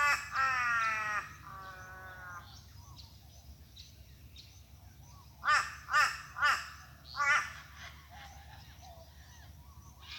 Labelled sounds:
Torresian Crow (Corvus orru)